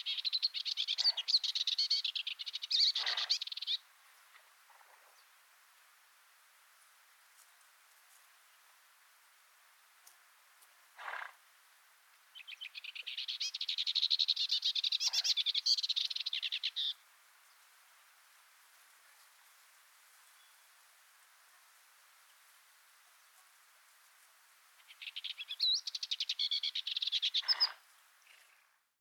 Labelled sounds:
Sykes's Warbler (Iduna rama)
- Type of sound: song